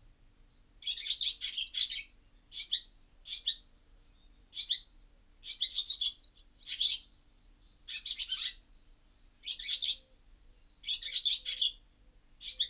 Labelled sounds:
Barn Swallow (Hirundo rustica)
- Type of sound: song